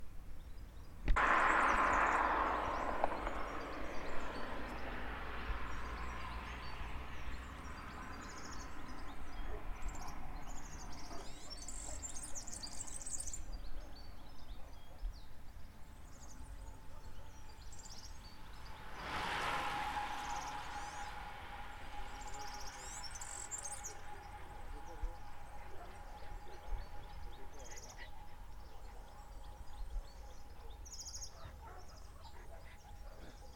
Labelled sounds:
European Serin (Serinus serinus)
- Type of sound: song
- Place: Tarragonès (near Cambrils), Tarragona, Catalunya, Spain
- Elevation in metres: 30
- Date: 2020-05-03 10:00